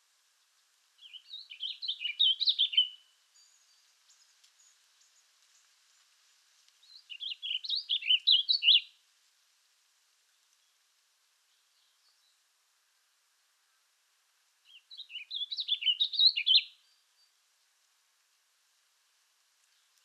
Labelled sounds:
Warbling Vireo (Vireo gilvus)
- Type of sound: song